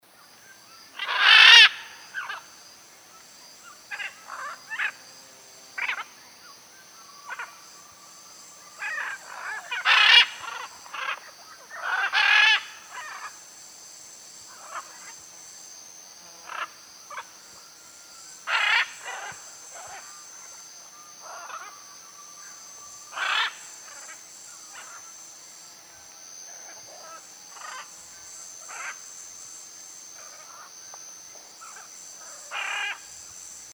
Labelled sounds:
Blue-and-yellow Macaw (Ara ararauna)
- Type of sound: flight call
- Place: Rio Tapajós, Floresta Nacional do Jatuarana, Apuí, Amazonas, Brazil
- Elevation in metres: 139
- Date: 2008-03-09 17:02
- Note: DCB 615-10e